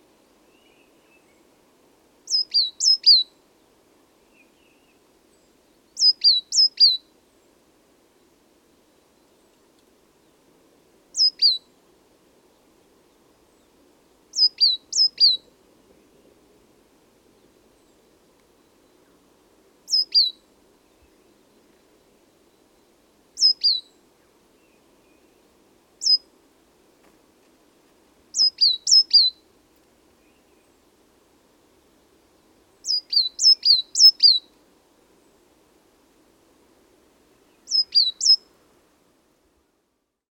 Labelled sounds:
Coal Tit (Periparus ater)
- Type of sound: call